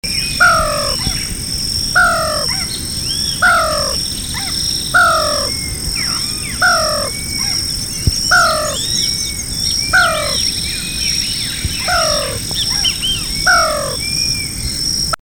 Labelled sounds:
Ash-throated Crake (Mustelirallus albicollis)
- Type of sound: song
- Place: Paramaribo north, Suriname
- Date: 2005-07-24
- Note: ongoing series of fast short descending calls